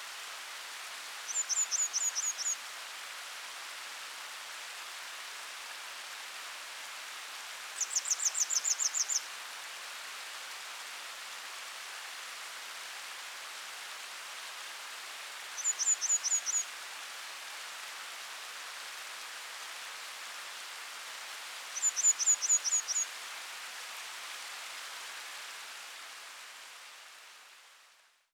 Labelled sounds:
Grey Wagtail (Motacilla cinerea)
- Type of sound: song